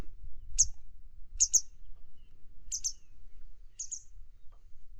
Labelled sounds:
Grey Wagtail (Motacilla cinerea)
- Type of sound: flight call
- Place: Lamaiin Hiid, Saixan-Ovoo, Dundgovi, Mongolia
- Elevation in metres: 1300
- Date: 2023-05-26 05:56